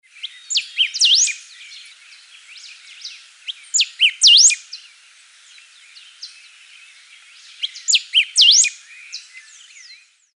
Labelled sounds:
Golden-billed Saltator (Saltator aurantiirostris)
- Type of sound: song
- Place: PN El Rey, Salta, Argentina
- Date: 1998-11-09